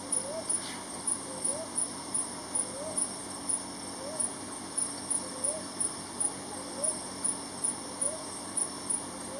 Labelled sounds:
Brown Hawk-Owl (Ninox scutulata)
- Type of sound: song
- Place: South Goa (near Mollem), Goa, India
- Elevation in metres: 80
- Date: 2022-03-19 20:30